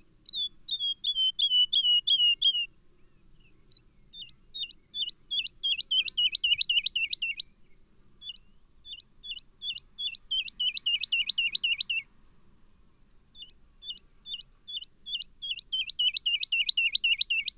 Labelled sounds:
Woodlark (Lullula arborea)
- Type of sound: song